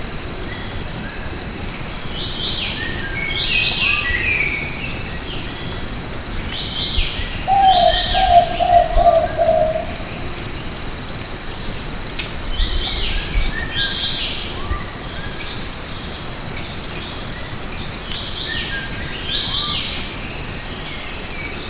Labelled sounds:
Whiskered Pitta (Erythropitta kochi)
- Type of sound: song